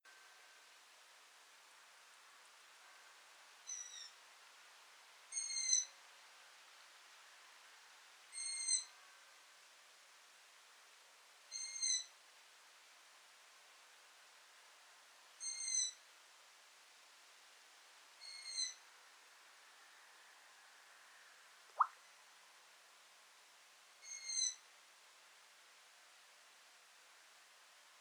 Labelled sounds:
Long-eared Owl (Asio otus)
- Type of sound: call
- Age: juvenile
- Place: Ten Boer, Ten Boer, Groningen, Netherlands
- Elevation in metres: 0
- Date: 2017-07-27 02:00